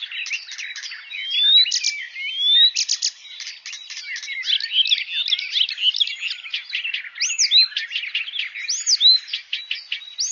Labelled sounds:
Blyth's Reed Warbler (Acrocephalus dumetorum)